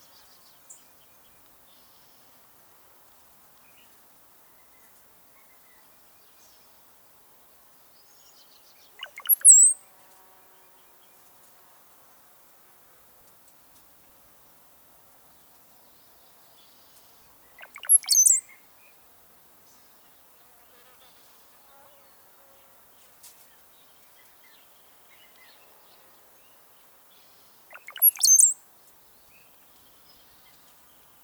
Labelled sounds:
Brown-headed Cowbird (Molothrus ater)
- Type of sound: song